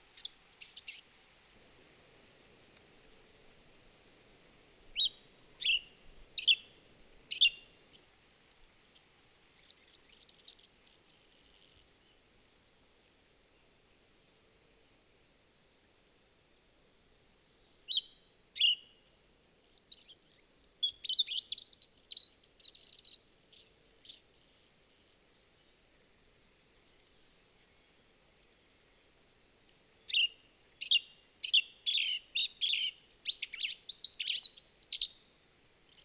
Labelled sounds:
Yellow-legged Thrush (Turdus flavipes)
- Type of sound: song